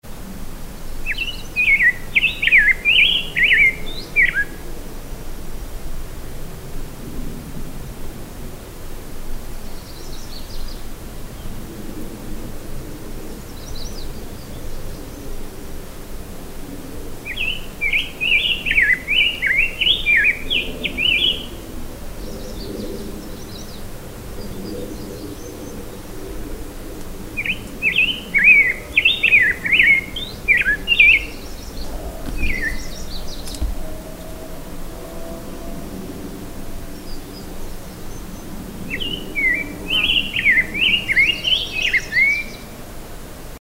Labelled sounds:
Rose-breasted Grosbeak (Pheucticus ludovicianus)
- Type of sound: song
- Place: Cherohala Skyway, Huckleberry Knob, Nantahala National Forest, North Carolina, United States
- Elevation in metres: 1650
- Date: 2011-05-29
- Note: Sitting above me on a dead snag counter singing to another bird about 300m away